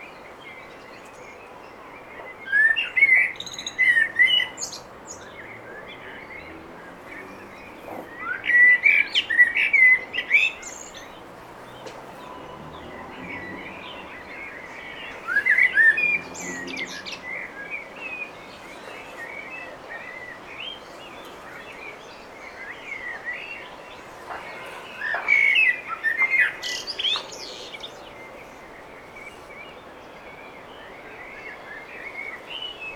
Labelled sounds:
Common Blackbird (Turdus merula)
- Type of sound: song